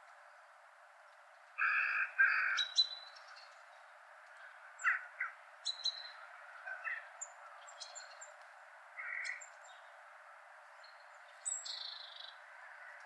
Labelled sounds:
Carrion Crow (Corvus corone)
- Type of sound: call